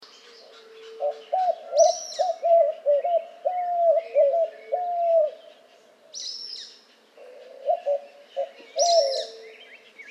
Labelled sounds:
White-winged Dove (Zenaida asiatica)
- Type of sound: song
- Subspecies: mearnsi
- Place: Cañón Cieneguilla, Alamos, Sonora, MX, Mexico
- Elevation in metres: 400
- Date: 2019-07-25 08:22
- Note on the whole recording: long and short songs